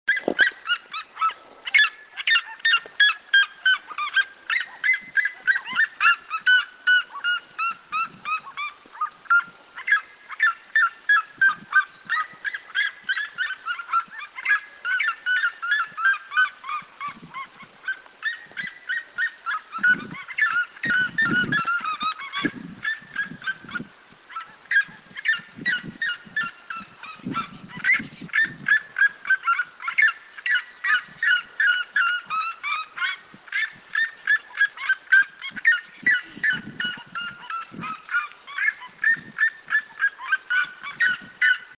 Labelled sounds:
Red-legged Seriema (Cariama cristata)
- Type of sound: Call
- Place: São Bento do Tocantins, Tocantins State, Brazil
- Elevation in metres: 230
- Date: 2007-02-21